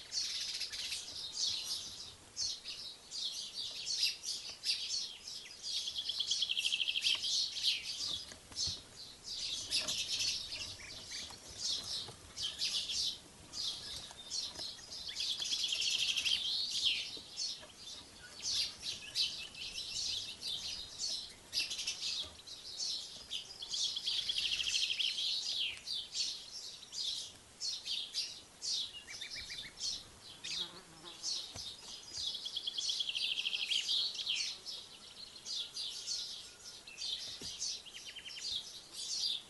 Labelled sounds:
House Sparrow (Passer domesticus)